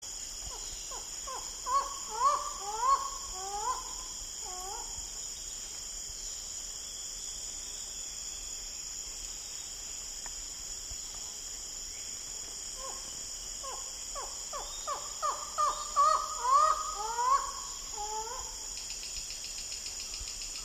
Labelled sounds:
Slaty-backed Forest Falcon (Micrastur mirandollei)
- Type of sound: song
- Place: San Rafael, El Encanto, Amazonas, Colombia
- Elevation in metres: 140
- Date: 2017-02-05 08:00
- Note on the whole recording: Adult bird on the edge of small clearing in terra firme forest, first seen in understorey then responded strongly to playback by flying to rather open perches at the very edge of the clearing, then flew across the clearing to another perch. Began vocalizing in response to playback